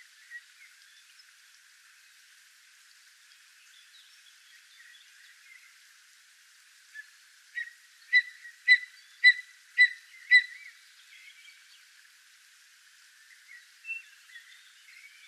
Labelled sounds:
Lesser Spotted Eagle (Clanga pomarina)
- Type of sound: begging call